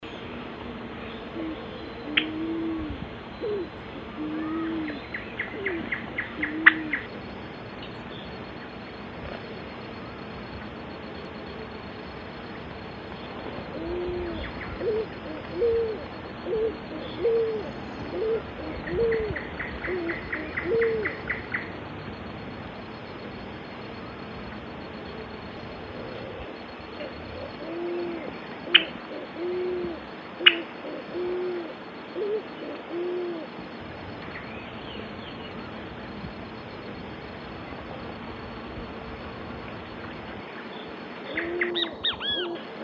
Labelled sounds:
Scaled Pigeon (Patagioenas speciosa)
- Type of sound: song
- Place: Estação Ecológica de Murici, Murici, Alagoas, Brazil
- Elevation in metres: 510
- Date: 2003-09-23 5:43
- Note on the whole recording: DCB 454-17c